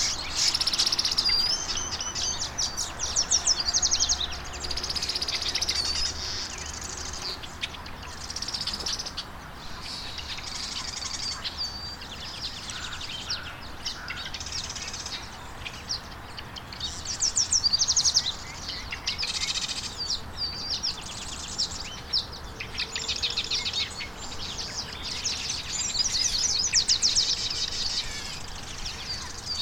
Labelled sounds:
Violet-green Swallow (Tachycineta thalassina)
- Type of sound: call